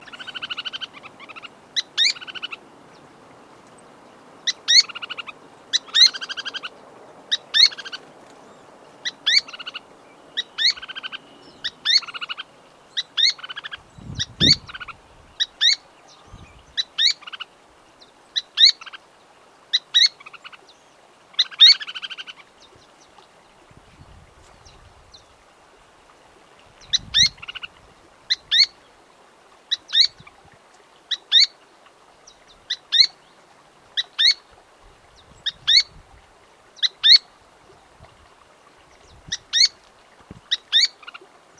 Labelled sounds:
Apurimac Spinetail (Synallaxis courseni)
- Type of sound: song
- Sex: male
- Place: road to Mollepata, Anta Province, Cusco, Peru
- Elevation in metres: 2300
- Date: 2016-07-25 08:30
- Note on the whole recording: bird calling by itself without any playback above molleta on the way to Soraypampa